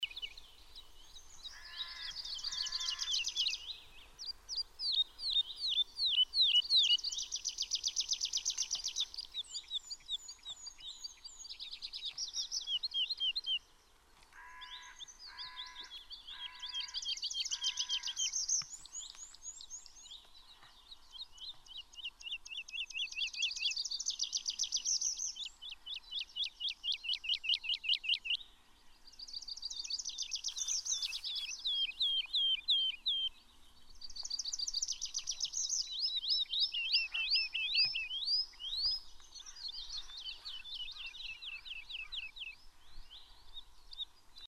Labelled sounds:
Woodlark (Lullula arborea)
- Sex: male
- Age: adult
- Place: Drunen, Heusden, Noord-Brabant, Netherlands
- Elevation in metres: 10
- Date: 2020-04-18 06:30
- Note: gezien tijdens baltsvlucht